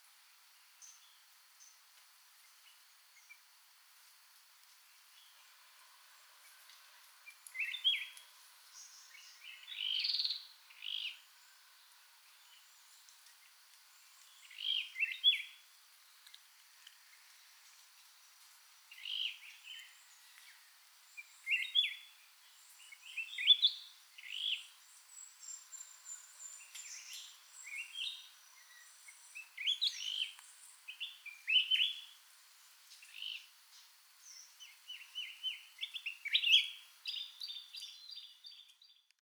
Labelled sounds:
Black-crested Bulbul (Rubigula flaviventris)
- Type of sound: song